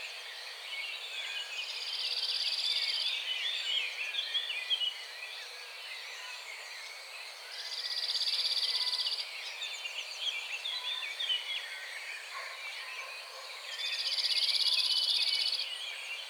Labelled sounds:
Cirl Bunting (Emberiza cirlus)
- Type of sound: song
- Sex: male
- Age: adult
- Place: Arrondissement de Foix (near Serres-sur-Arget), Ariege, Occitanie, France
- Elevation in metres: 600
- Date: 2023-04-29 11:00